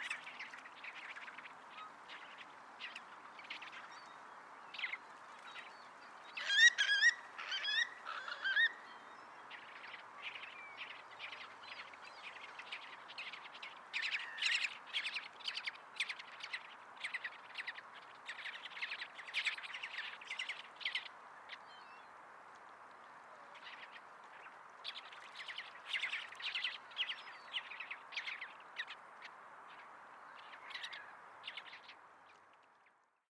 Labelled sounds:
Black-tailed Godwit (Limosa limosa)
- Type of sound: call